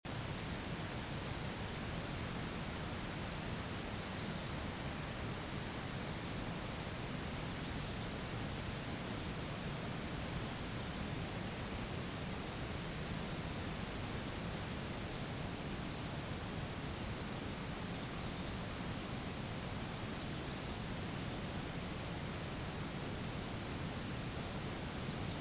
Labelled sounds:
Baikal Bush Warbler (Locustella davidi)
- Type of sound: song
- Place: Wujiao Provincial Park, Sichuan, China
- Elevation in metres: 1800
- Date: 2016-06-02 09:00
- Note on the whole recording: First 10 seconds only, against a rushing river